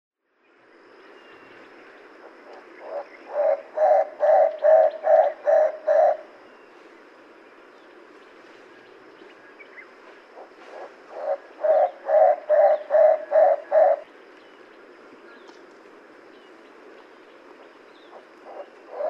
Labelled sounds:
Knysna Turaco (Tauraco corythaix)
- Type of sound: song
- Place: Kurisa Moya, Tzaneen, Limpopo, South Africa
- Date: 2013-02-06 07:00